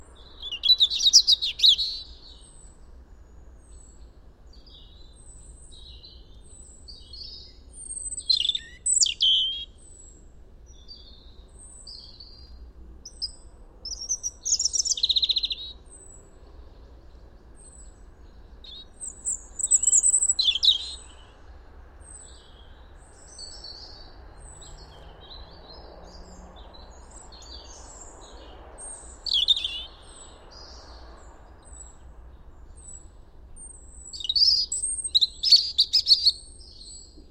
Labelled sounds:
European Robin (Erithacus rubecula)
- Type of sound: flight call, song
- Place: Valle du Gesvres entre pont de Massigné y Pont de Forges, La Chapelle-sur-Erdre, Loire-Atlantique, Pays de la Loire, France
- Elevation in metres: 10
- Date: 2016-10-11 08:30